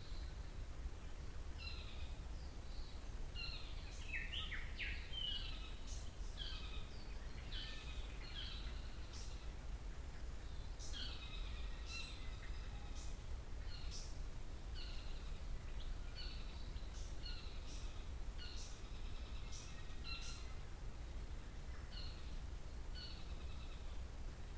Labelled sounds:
Stitchbird (Notiomystis cincta)
- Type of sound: call